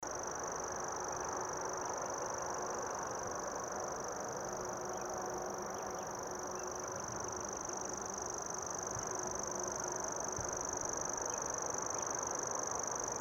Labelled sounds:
Common Grasshopper Warbler (Locustella naevia)
- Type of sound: song
- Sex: male
- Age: adult
- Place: Wrocław Voivodeship (near Wrocław), Wrocław County, Lower Silesian Voivodeship, Poland
- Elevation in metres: 110
- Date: 2022-05-27 03:00